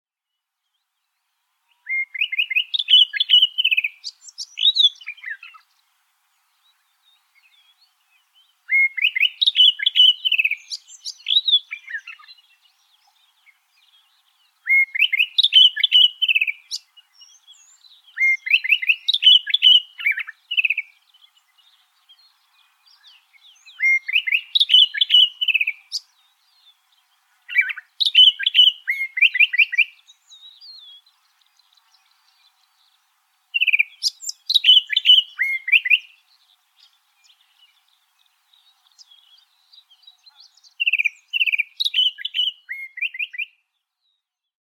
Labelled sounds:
White-throated Robin-Chat (Cossypha humeralis)
- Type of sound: song
- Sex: male, uncertain
- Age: adult
- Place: JB Marks Local Municipality (near Buffelsvallei), Southern DC, North West, South Africa
- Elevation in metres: 1500
- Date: 2022-01-02 06:00
- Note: Calling from side of steep hill with good covering of trees